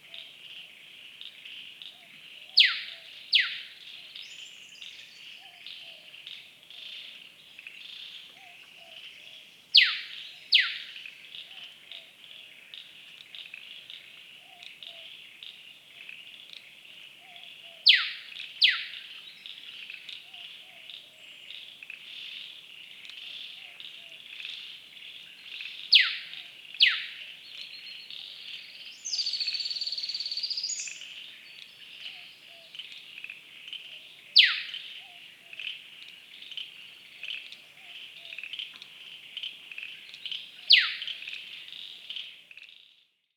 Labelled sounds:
Eastern Yellow Robin (Eopsaltria australis)
- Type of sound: call